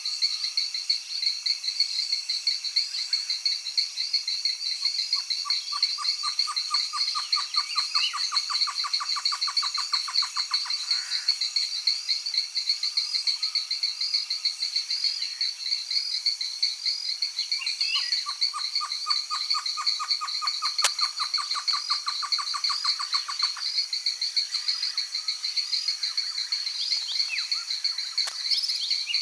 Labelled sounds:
Great Antshrike (Taraba major)
- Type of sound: song